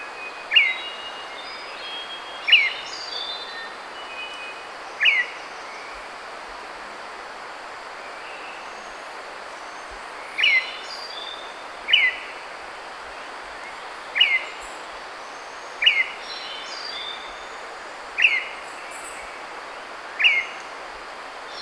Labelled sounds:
Grey-breasted Wood Wren (Henicorhina leucophrys)